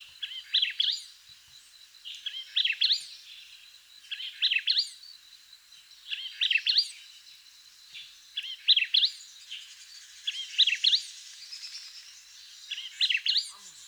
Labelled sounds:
Slaty Vireo (Vireo brevipennis)
- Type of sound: song
- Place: San Pablo Etla, San Pablo Etla, Oaxaca, Mexico
- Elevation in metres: 1700
- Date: 2021-06-06 09:00
- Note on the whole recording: wildtronics mono amplified Tascam Dr05 The play back change the frecuency of vocalization